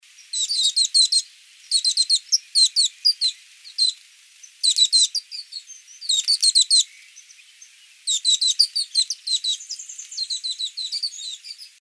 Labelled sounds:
Reunion Grey White-eye (Zosterops borbonicus)
- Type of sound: song
- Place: La Roche Ecrite Nature Reserve, Réunion, France
- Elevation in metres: 1500
- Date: 2012-11-23